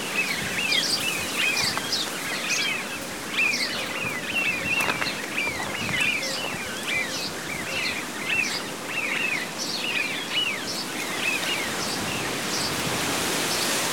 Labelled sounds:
Grey Hypocolius (Hypocolius ampelinus)
- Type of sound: call